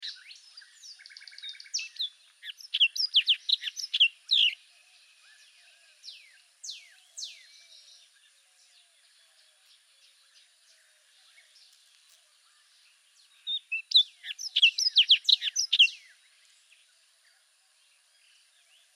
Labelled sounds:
Orchard Oriole (Icterus spurius)
- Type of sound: song
- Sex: male
- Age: adult
- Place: Tesia, Rio Mayo, Sonora, Mexico
- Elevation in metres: 50
- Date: 2019-07-20 07:50